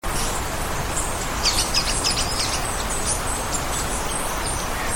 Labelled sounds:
Bar-bellied Woodpecker (Veniliornis nigriceps)
- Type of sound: song
- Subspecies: equifasciatus
- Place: La Libertad, Cañar, Ecuador
- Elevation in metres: 3000
- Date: 2002-08-14 6:10